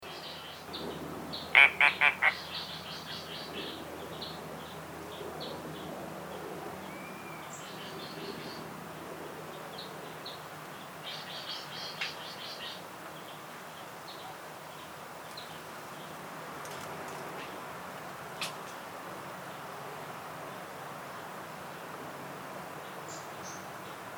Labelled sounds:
Mangrove Cuckoo (Coccyzus minor)
- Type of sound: song
- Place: La Ensenada Lodge, Puntarenas, Costa Rica
- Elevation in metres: 20
- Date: 2019-02-06